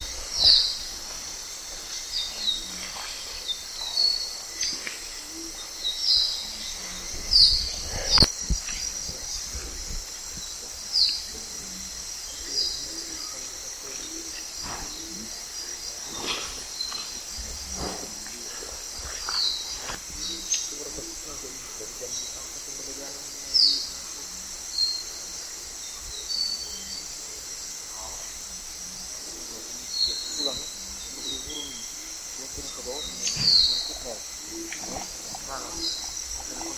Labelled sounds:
Sulawesi Myna (Basilornis celebensis)
- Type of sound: call
- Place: Lore Lindu National Park, Sulawesi, Indonesia
- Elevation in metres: 1900
- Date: 2014-09-09 10:00